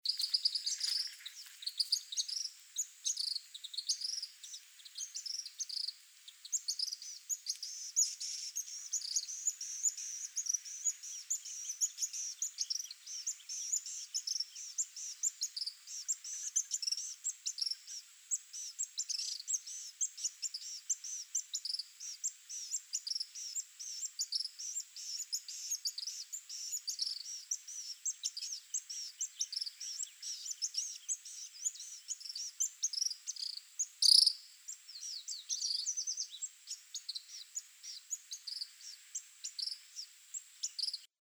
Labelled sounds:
Tropical Kingbird (Tyrannus melancholicus)
- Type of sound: begging call, call
- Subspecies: satrapa
- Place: San Bernardino National Wildlife Refuge, Cochise County, Arizona, United States
- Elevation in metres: 1100
- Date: 2011-08-30 06:59
- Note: family group; at least one standard call from adults; many high-pitched begging calls, hard to hear, but louder than prior cut; other calls by fledged juveniles more practice at adult calling; 3rd recording of this group on this date; high pass filter on water inflow